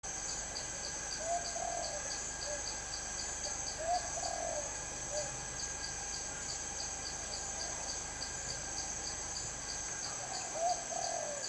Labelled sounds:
Spotted Dove (Spilopelia chinensis)
- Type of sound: song
- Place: Loikaw, Kayah, Myanmar
- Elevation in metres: 900
- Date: 2015-10-10 17:00